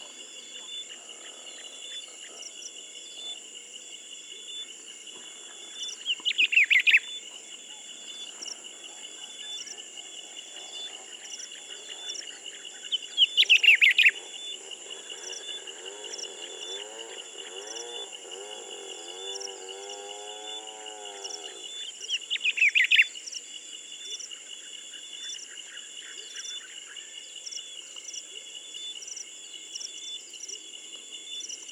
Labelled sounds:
Whistling Cisticola (Cisticola lateralis)
- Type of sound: song